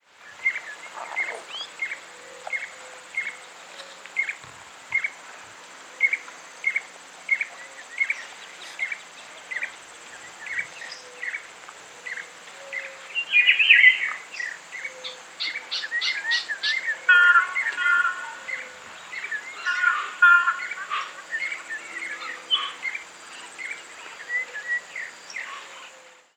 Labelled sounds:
Southern White-fringed Antwren (Formicivora grisea)
- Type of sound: call
- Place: Finca La Bretaña, Vereda Guaracuara, San Luis de Palenque, Casanare, Colombia
- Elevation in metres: 190
- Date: 2012-07-13 09:00
- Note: mata.Reference:OHMJPLAA2233